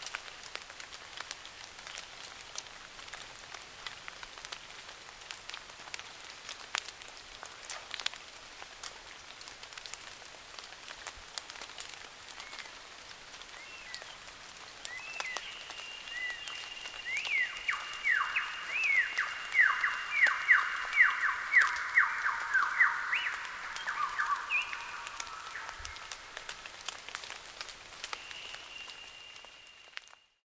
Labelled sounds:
Superb Lyrebird (Menura novaehollandiae)
- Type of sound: song